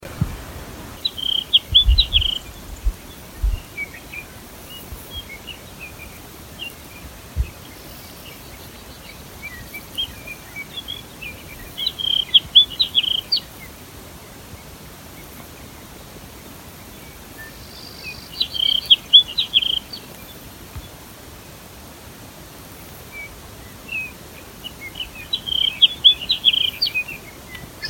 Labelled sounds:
Sagebrush Sparrow (Artemisiospiza nevadensis)
- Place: Wickahoney, Owyhee County, Idaho, United States
- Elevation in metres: 1500
- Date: 2021-05-24 06:00